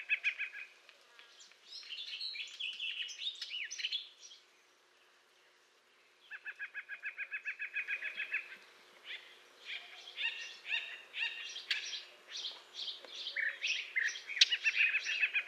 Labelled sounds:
Hooded Oriole (Icterus cucullatus)
- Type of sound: song